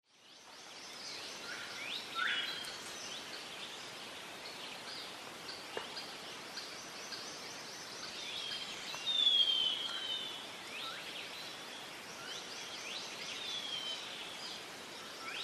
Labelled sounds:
Pale-browed Tinamou (Crypturellus transfasciatus)
- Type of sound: song
- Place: Reserva Natural La Ceiba (Zapotillo - Loja) Balsa Real, Ecuador
- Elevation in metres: 360
- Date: 2015-03-01 08:00